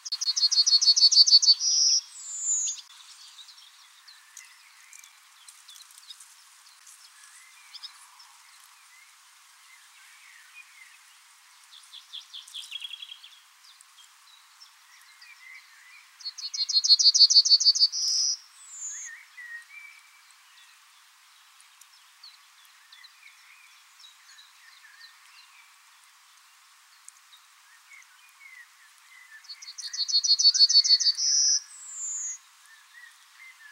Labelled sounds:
Yellowhammer (Emberiza citrinella)
- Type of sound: song